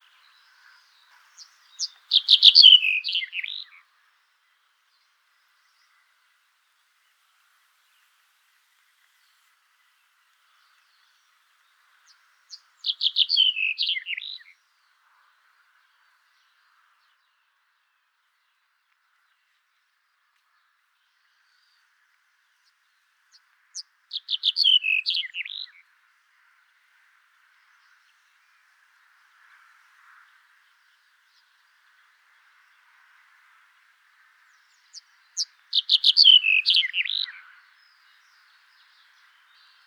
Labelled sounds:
Black-headed Bunting (Emberiza melanocephala)
- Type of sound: song
- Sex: male
- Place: Comuna Cogealac, Județul Constanța, Romania
- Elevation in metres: 120
- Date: 2014-06-21 10:00